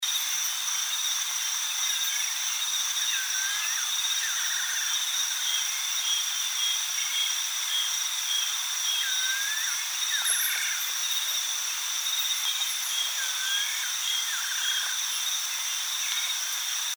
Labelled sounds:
Black-shouldered Nightjar (Caprimulgus nigriscapularis)
- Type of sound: song
- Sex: male
- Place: Lake Mburo National Park, Uganda
- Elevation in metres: 1300
- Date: 2013-07-04 21:30
- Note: Now it is Fiery-necked Nightjar (C. pectoralis nigriscapularis) IOC 13.1: Black-shouldered Nightjar Caprimulgus nigriscapularis is treated as the northern subspecies of C. pectoralis based on similar vocalizations and lack of significant morphological differences (Louette 1990; Dowsett & Dowsett-Lemaire 1993; Zimmerman et al. 1996; Dickinson & Remsen 2013; Jackson 2013; HBW/BirdLife), contra Fry et al. (1988); Cleere (1995, 1999); and Holyoak (2001)